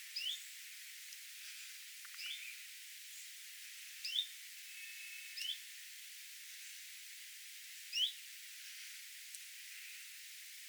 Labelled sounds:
Common Chiffchaff (Phylloscopus collybita)
- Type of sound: call